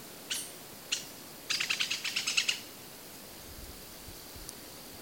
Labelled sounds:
Saffron Toucanet (Pteroglossus bailloni)
- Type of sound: call, flight call
- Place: Doutor Pedrinho, Santa Catarina, Brazil
- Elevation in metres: 600
- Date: 2018-07-07 14:30